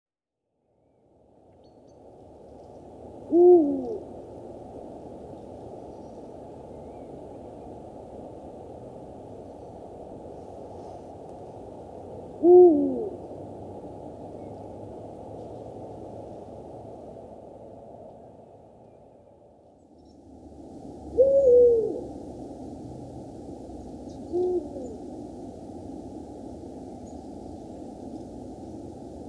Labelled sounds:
Eurasian Eagle-Owl (Bubo bubo)
- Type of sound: song
- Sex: female, male
- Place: Saint-Étienne, Loire, Rhone-Alpes, France
- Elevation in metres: 480
- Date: 2004-02-03 18:00
- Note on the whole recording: Mâle, then mâle and femelle